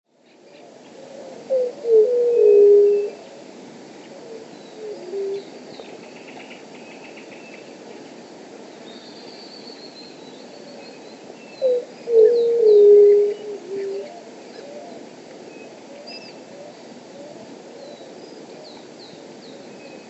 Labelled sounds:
White-tipped Dove (Leptotila verreauxi)
- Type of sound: song
- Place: Mercedes a Colonia Pellegrini, Corrientes, Argentina
- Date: 1999-11-26